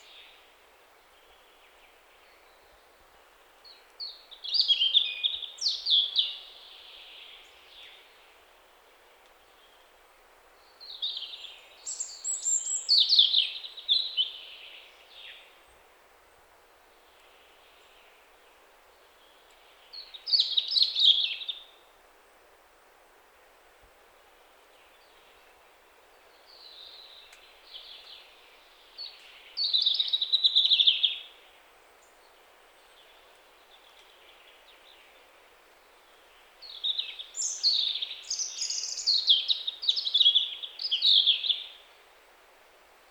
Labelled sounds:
European Robin (Erithacus rubecula)
- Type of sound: song